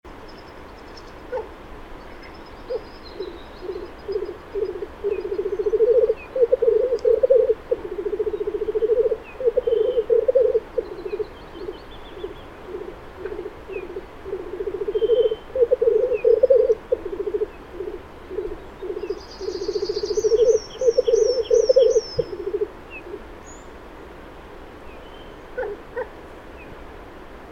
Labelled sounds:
Black Grouse (Lyrurus tetrix)
- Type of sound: song
- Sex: male
- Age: adult
- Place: Lierne, Trøndelag, Norway
- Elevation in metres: 380
- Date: 2020-06-09 11:15